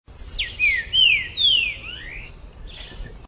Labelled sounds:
Green-winged Saltator (Saltator similis)
- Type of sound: song
- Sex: female, male
- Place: Garruchos, Santo Tomé Department, Corrientes, Argentina
- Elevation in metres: 80
- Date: 1984-10-14 10:30
- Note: Song of one saltator found in a native forest patch